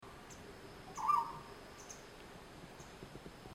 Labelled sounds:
Grey Wagtail (Motacilla cinerea)
- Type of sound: call, flight call
- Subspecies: melanope
- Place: Bach Ma National Park, Vietnam
- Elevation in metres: 1000
- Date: 2016-01-15 08:00